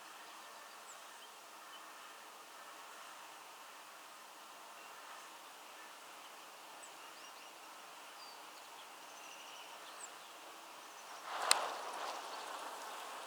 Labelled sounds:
Rock Bunting (Emberiza cia)